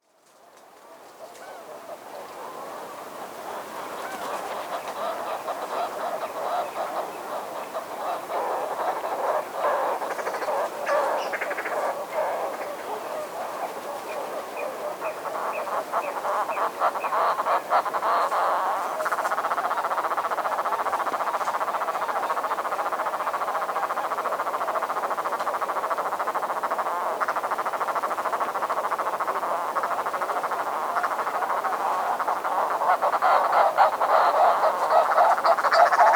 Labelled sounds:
Broad-billed Prion (Pachyptila vittata)
- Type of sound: song
- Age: adult
- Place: Rangatira South East Island, Chatham Islands, New Zealand
- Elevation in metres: 30
- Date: 2021-02-12 22:00